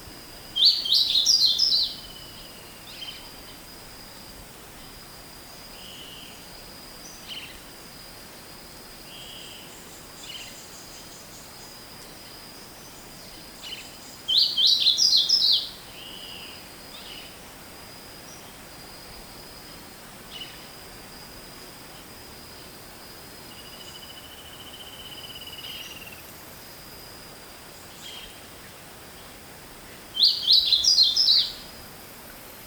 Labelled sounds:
Blackish-blue Seedeater (Amaurospiza moesta)
- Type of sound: song